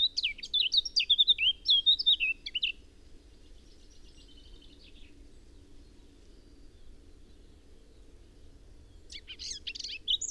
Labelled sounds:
Eurasian Blackcap (Sylvia atricapilla)
- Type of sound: song